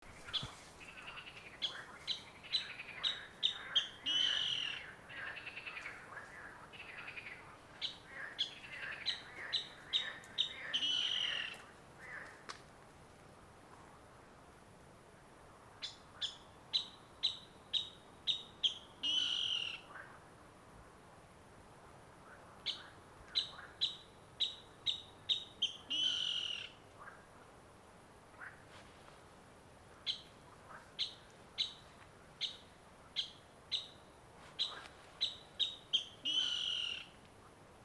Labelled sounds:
Water Rail (Rallus aquaticus)
- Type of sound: song
- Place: Vif, France
- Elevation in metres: 220
- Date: 2011-06-10 22:00